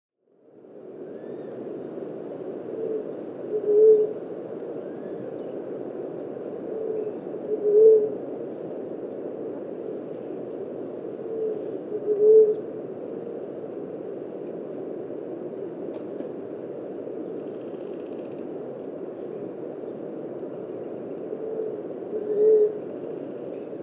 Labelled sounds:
Yungas Dove (Leptotila megalura)
- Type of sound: song
- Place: Calilegua NP, Jujuy, Argentina
- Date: 2013-10-21 10:00